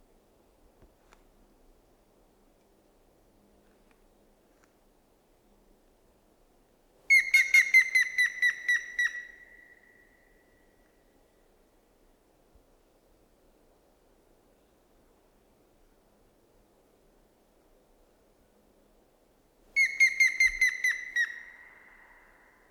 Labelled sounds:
Grey-headed Woodpecker (Picus canus)
- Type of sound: song